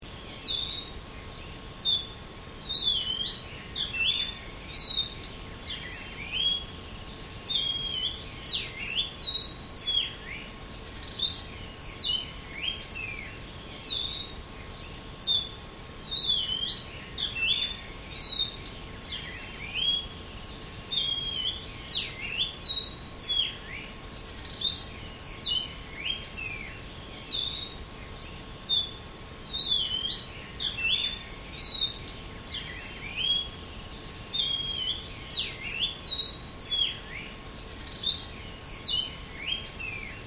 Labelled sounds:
Spot-throat (Modulatrix stictigula)
- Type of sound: song
- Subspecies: pressa
- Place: Kimhandu Hill, Sinzine camp, Uluguru South F.R, Morogoro Region, Tanzania
- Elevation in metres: 1920
- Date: 1993-11-11 05:54
- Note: Song a bit different from the Udzungwa population. Listen for the scarce swift imitation(?) calls! Repeated one times